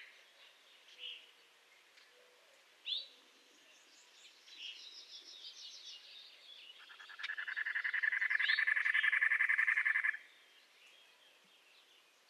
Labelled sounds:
Cactus Wren (Campylorhynchus brunneicapillus)
- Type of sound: song